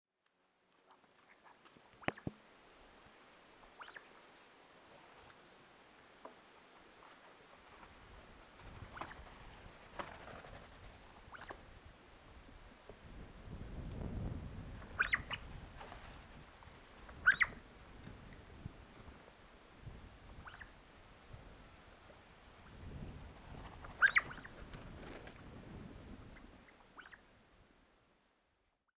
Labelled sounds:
Lichtenstein's Sandgrouse (Pterocles lichtensteinii)
- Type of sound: nocturnal flight call
- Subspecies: targius
- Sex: female, male
- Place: El Gouera, Zagora Province, Drâa-Tafilalet, Morocco
- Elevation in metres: 500
- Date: 2023-04-11 19:00